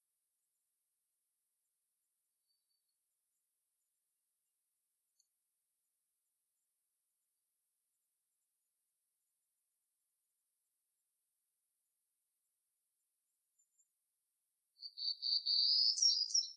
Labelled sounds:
Townsend's Warbler (Setophaga townsendi)
- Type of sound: song